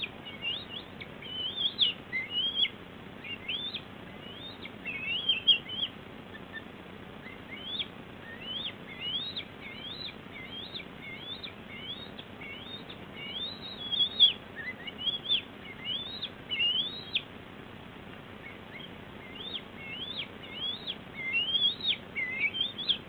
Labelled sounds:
Crested Honey Buzzard (Pernis ptilorhynchus)
- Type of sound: begging call